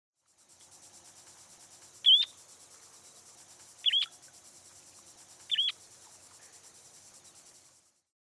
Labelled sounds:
Semipalmated Plover (Charadrius semipalmatus)
- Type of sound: flight call
- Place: Biolab Road, Canaveral National Seashore, Brevard County, Florida, United States
- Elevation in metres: 0
- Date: 2014-09-02 08:26
- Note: in flight as landing next to another Semipalmated Plover on lagoon shore